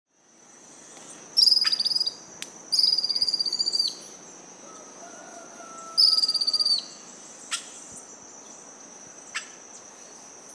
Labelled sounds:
Lemon-browed Flycatcher (Conopias cinchoneti)
- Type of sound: song
- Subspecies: cinchoneti
- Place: ACM Riberas del Zamora, Limón Indanza, Morona Santiago, Ecuador
- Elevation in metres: 1000
- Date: 2014-03-27 17:30